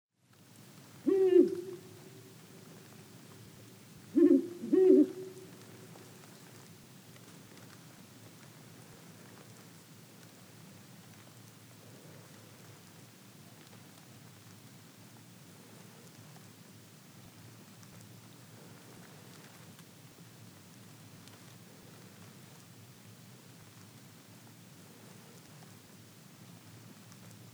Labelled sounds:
Ural Owl (Strix uralensis)
- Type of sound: song
- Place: Östervåla area, Uppland, Sweden
- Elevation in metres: 50
- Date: 2012-03-14 19:00
- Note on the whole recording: Spontaneous song. Same bird as on XC98139